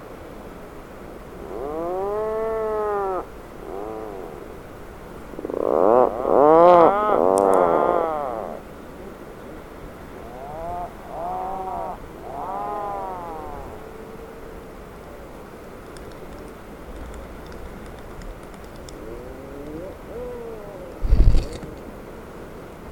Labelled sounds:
Atlantic Puffin (Fratercula arctica)
- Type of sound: call